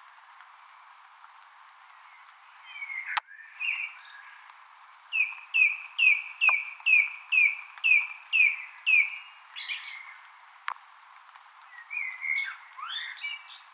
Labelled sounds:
Song Thrush (Turdus philomelos)
- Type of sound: song